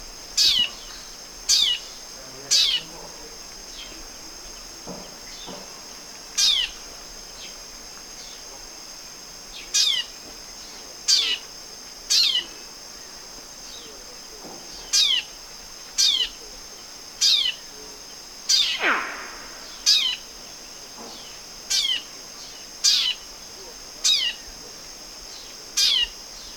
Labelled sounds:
Green-headed Sunbird (Cyanomitra verticalis)
- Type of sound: call
- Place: Bufumbira (near Kisoro), Kisoro, Western Region, Uganda
- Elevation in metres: 1900
- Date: 2018-07-14 00:00